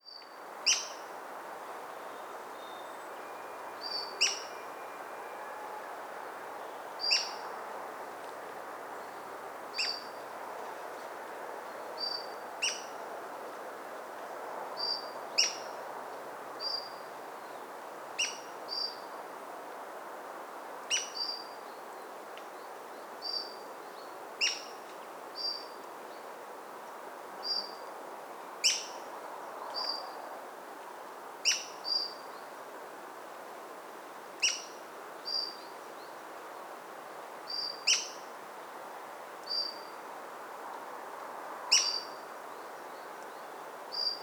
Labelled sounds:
Great Spotted Woodpecker (Dendrocopos major)
- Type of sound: call
- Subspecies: poelzami
- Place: Naharkhoran trail, Gorgan, Golestan Province, Iran
- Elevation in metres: 650
- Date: 2019-11-22 10:30